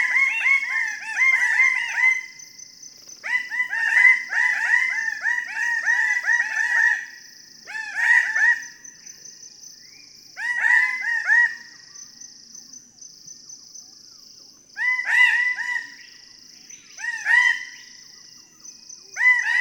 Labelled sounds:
Red Bird-of-paradise (Paradisaea rubra)
- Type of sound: song